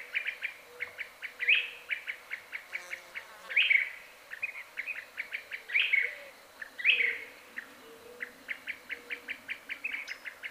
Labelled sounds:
Brown-crested Flycatcher (Myiarchus tyrannulus)
- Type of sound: call